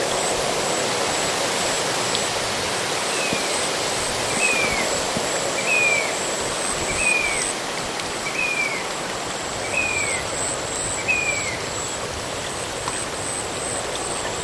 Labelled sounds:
Grey-bellied Cuckoo (Cacomantis passerinus)
- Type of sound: song
- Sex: male, uncertain
- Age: adult
- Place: Pabe Ghat, Pune, Maharashtra, India
- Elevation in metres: 950
- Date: 2018-08-17 10:44